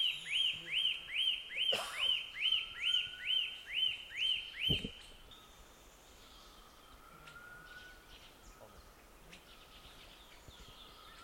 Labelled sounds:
Himalayan Cutia (Cutia nipalensis)